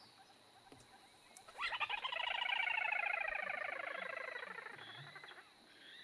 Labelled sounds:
Little Crake (Zapornia parva)
- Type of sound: song
- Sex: female
- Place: Świdwie Nature Reserve, Powiat policki, Województwo zachodniopomorskie, Poland
- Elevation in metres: 10
- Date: 2020-04-22 21:00